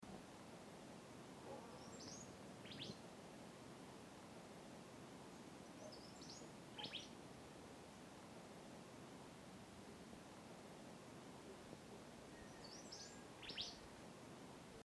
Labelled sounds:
Cabanis's Wren (Cantorchilus modestus)
- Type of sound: song
- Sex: male
- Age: adult
- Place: Alto Barrantes, Calle Varela, San Ramón, Provincia de Alajuela, Costa Rica
- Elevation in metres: 1200
- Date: 2020-02-28 15:00